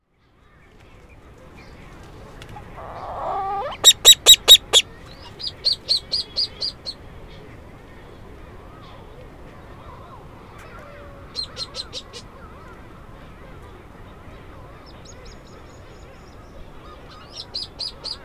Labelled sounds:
Black-winged Petrel (Pterodroma nigripennis)
- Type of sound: call
- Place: Rangatira, Chatham Islands, New Zealand
- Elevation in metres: 110
- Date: 2021-02-14 22:30